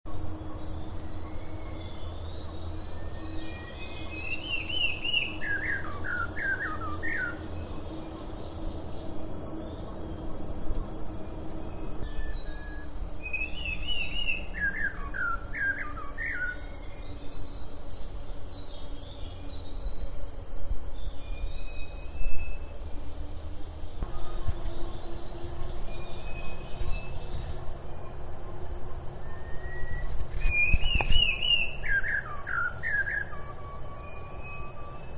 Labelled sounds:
Blue-shouldered Robin-Chat (Cossypha cyanocampter)
- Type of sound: song
- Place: Mabira forest, Mukono, Central Region, Uganda
- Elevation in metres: 1300
- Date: 2014-04-04 12:00